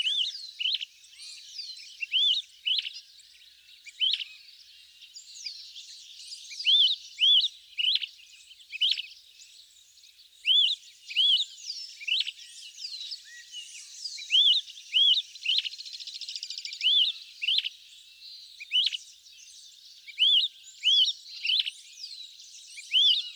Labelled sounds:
Pileated Flycatcher (Xenotriccus mexicanus)
- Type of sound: dawn song